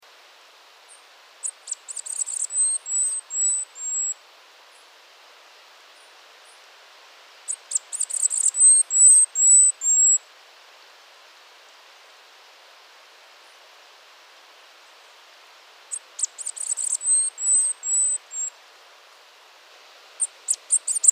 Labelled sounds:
Masked Flowerpiercer (Diglossa cyanea)
- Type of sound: song
- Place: Puente Carrizales area, Satipo Road, Junin, Peru
- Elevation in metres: 3300
- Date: 2009-11-25 09:00